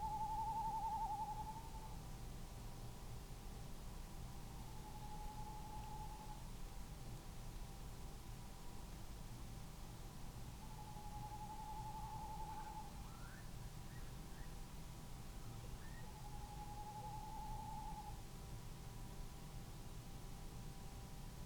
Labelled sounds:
Tawny Owl (Strix aluco)